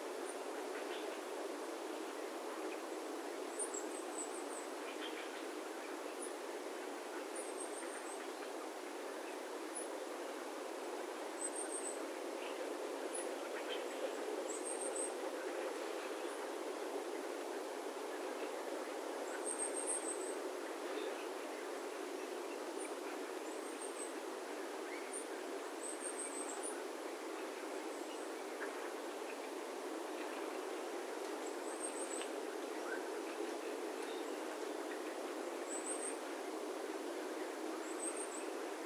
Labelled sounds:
Goldcrest (Regulus regulus)
- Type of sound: call